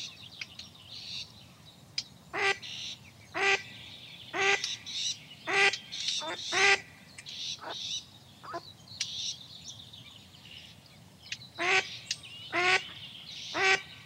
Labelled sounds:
Mallard (Anas platyrhynchos)